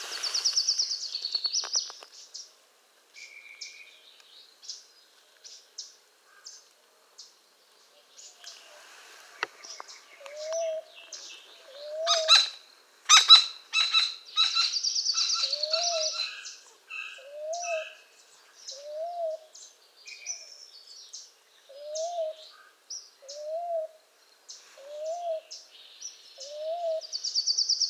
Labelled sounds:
Common Ground Dove (Columbina passerina)
- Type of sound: song